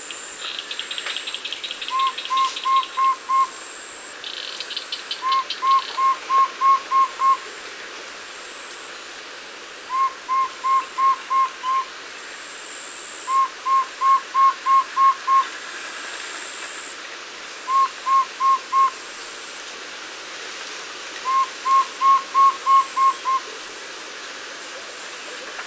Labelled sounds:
White-spotted Flufftail (Sarothrura pulchra)
- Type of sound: song